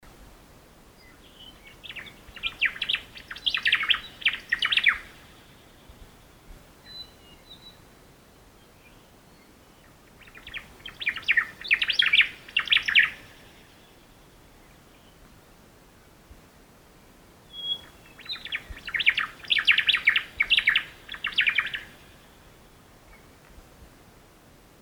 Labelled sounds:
Omao (Myadestes obscurus)
- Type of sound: song
- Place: Pu'u O'o Trail, Hawaii County, Hawaii, United States
- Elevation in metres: 1760
- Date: 2015-10-10 09:30